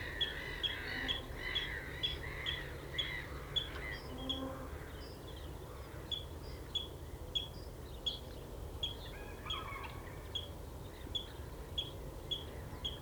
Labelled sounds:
Water Rail (Rallus aquaticus)
- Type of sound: call